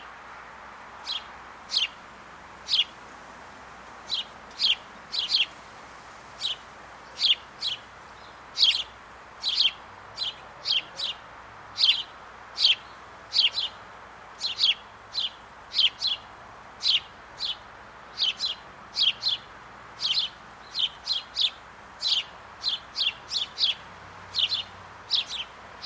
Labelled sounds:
House Sparrow (Passer domesticus)